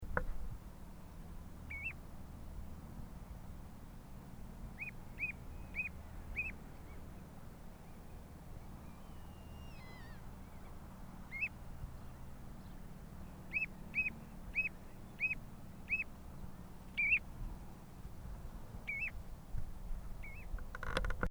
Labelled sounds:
Common Ringed Plover (Charadrius hiaticula)
- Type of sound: call, flight call
- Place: Shetland Islands, Scotland, United Kingdom
- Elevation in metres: 30
- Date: 2019-05-08 05:45
- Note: Call followed by flight call from bird on territory